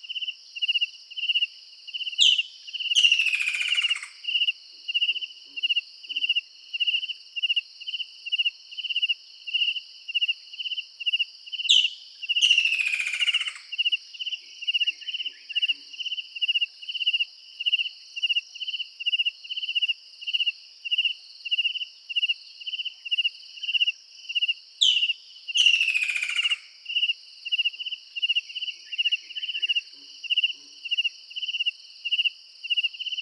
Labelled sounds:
Woodland Kingfisher (Halcyon senegalensis)
- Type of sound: call